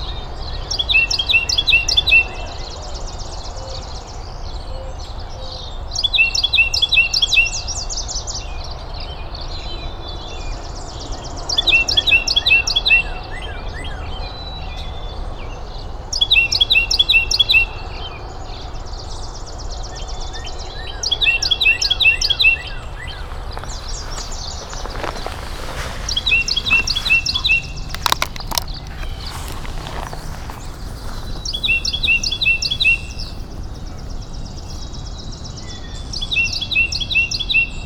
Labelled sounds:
Carolina Wren (Thryothorus ludovicianus)
- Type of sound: song